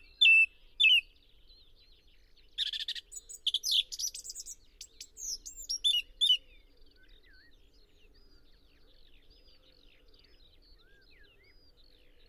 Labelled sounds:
Song Thrush (Turdus philomelos)
- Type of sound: song